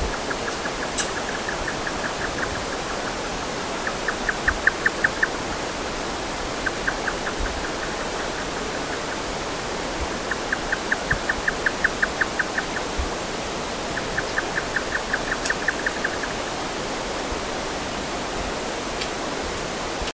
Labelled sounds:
Grey Nightjar (Caprimulgus jotaka)
- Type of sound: song